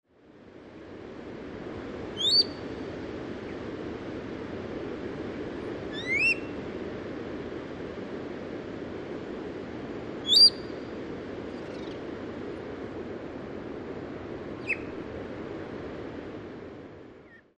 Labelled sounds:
Samoan Starling (Aplonis atrifusca)
- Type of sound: begging call, song
- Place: Upolu, Lalomanu, Western Samoa
- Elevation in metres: 1
- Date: 2012-07-16 09:00
- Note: Bird calling from top of dead tree. Equipment used: Telinga pro7 Stereo Dat Mic, Sound Devices 702